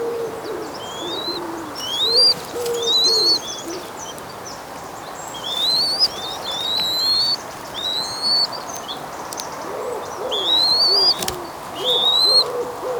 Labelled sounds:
Common Wood Pigeon (Columba palumbus)
- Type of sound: begging call
- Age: nestling
- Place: Hessay, York, England, United Kingdom
- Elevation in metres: 20
- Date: 2021-09-03 06:00
- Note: close begging call 2 nestlings; mic placed 10cm from birds; unmodified recording